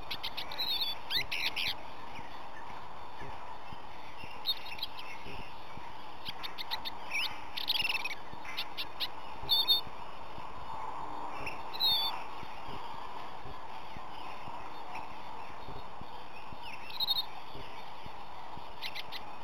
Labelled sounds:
Lesser Goldfinch (Spinus psaltria)